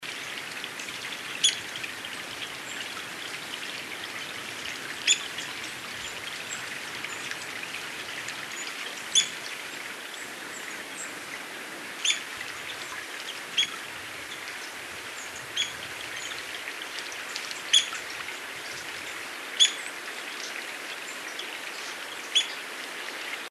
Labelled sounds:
Striped Woodpecker (Veniliornis lignarius)
- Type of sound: call
- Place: Laguna Rosada, Parque Nacional Lanín, San Martín de Los Andes, Neuquén, Argentina
- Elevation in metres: 970
- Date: 2018-07-21 14:40